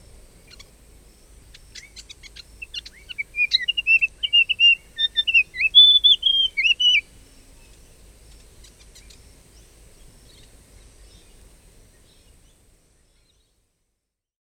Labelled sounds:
Mangrove Gerygone (Gerygone levigaster)
- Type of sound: song
- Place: Boonooroo, Fraser Coast Regional, Queensland, Australia
- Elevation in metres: 0
- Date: 2022-02-13 08:30